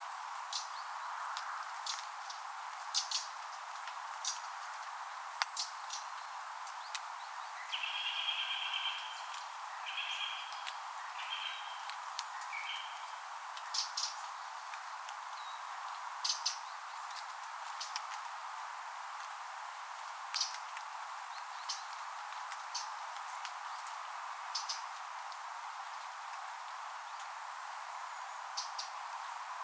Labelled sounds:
Eurasian Wren (Troglodytes troglodytes)
- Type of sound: call
- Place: Siebentischwald, Augsburg, Bavarian Swabia, Bavaria, Germany
- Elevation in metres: 500
- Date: 2014-09-17 10:30